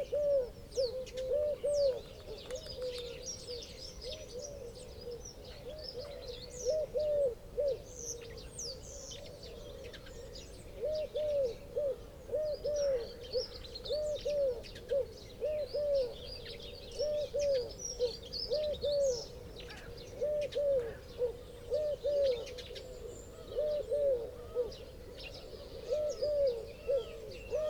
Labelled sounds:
Eurasian Collared Dove (Streptopelia decaocto)